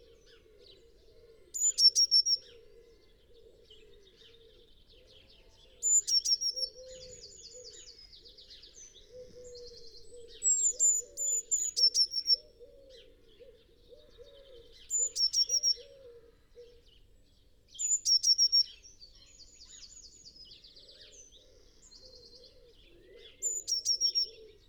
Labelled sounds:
Eurasian Blue Tit (Cyanistes caeruleus)
- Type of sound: call